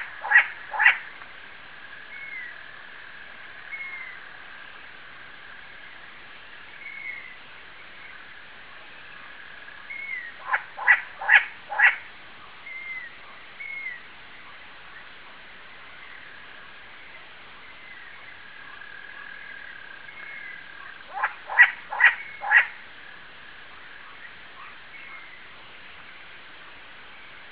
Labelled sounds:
Long-eared Owl (Asio otus)